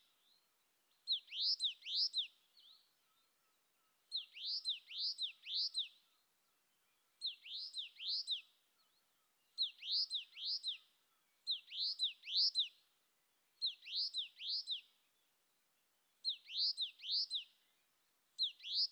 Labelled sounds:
Yellow-bellied Tit (Pardaliparus venustulus)
- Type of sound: song